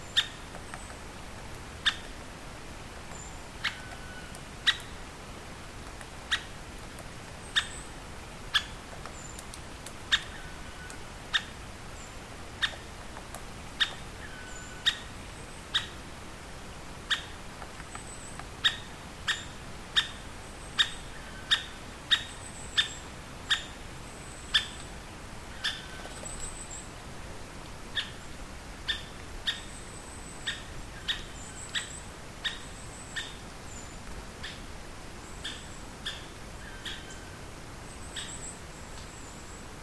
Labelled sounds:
Eurasian Three-toed Woodpecker (Picoides tridactylus)
- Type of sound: alarm call